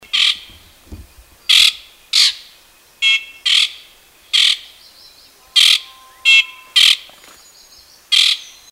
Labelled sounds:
Crested Drongo (Dicrurus forficatus)
- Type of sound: alarm call
- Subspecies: forficatus
- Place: Parc Mosa, Ifaty, Toliara, Madagascar
- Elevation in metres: 20
- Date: 2013-12-28 16:30
- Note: Alarm call after being buzzed by a Madagascar Harrier-Hawk